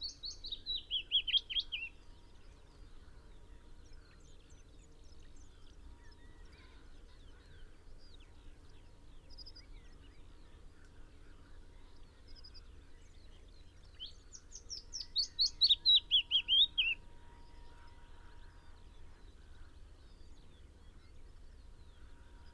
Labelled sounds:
Willow Warbler (Phylloscopus trochilus)